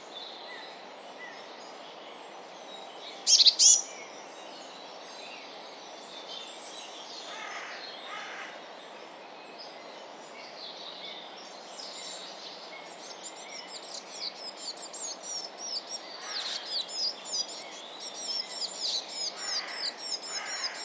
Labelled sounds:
Eurasian Blue Tit (Cyanistes caeruleus)